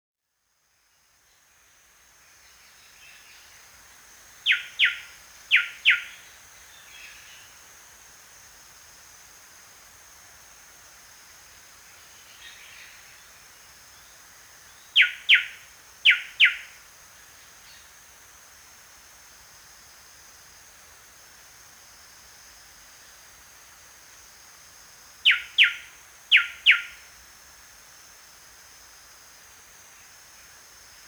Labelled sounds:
Buff-breasted Wren (Cantorchilus leucotis)
- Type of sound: song
- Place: Loreto, Peru
- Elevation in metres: 100